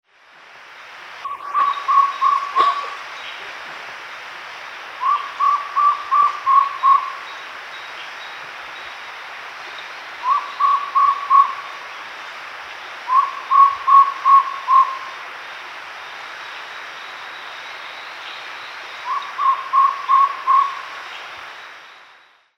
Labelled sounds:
Chestnut-backed Owlet (Glaucidium castanotum)
- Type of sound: song
- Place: Sinharaja, Sri Lanka
- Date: 2002-12-25